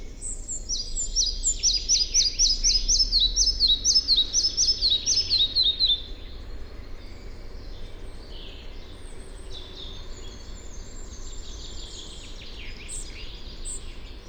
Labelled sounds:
Red-breasted Flycatcher (Ficedula parva)
- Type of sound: song